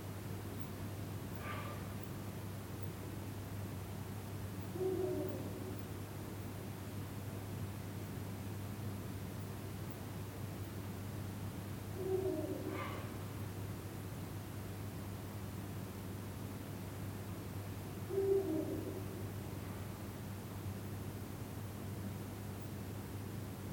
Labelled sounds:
Eurasian Eagle-Owl (Bubo bubo)